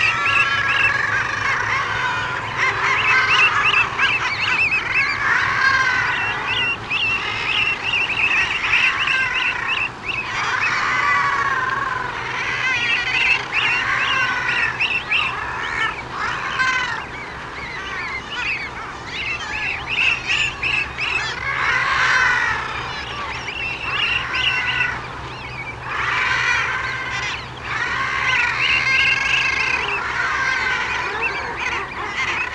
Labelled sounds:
Common Murre (Uria aalge)